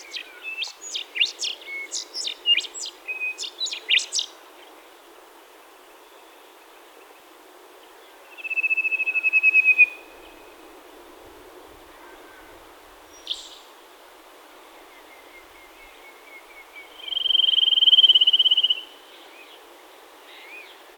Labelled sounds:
Rufous Songlark (Cincloramphus mathewsi)